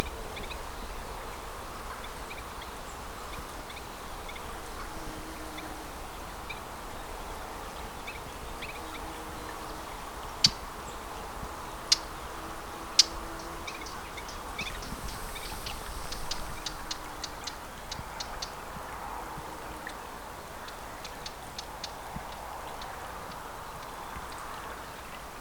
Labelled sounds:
Eurasian Blackcap (Sylvia atricapilla)
- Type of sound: call, flight call, mimicry/imitation
- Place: Mláka (near Bratislava), Bratislava IV, Bratislavský kraj, Slovakia
- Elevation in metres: 140
- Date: 2020-04-18 17:00
- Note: Potential mimicry refers to sounds recalling Little grebe, which can be heard before contact calls